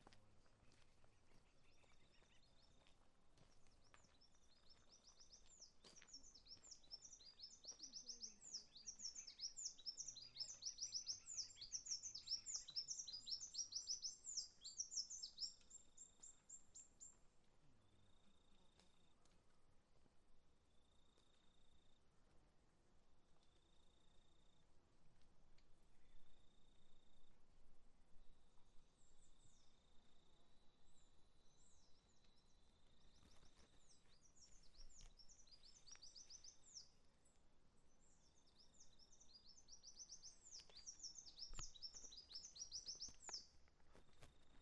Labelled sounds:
Spectacled Whitestart (Myioborus melanocephalus)
- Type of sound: song